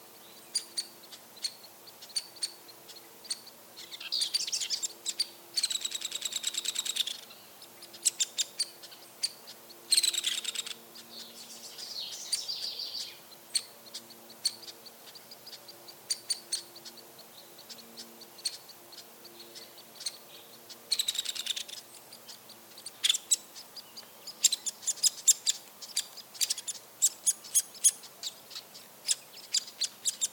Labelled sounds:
Nuttall's Woodpecker (Dryobates nuttallii)